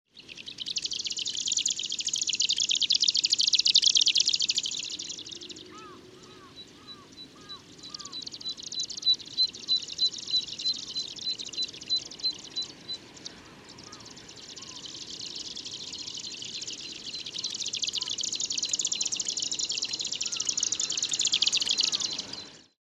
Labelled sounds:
Marsh Grassbird (Helopsaltes pryeri)
- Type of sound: song
- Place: Tonegawa, Chiba Prefecture, Japan
- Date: 2015-05-16 13:00
- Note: song and display flight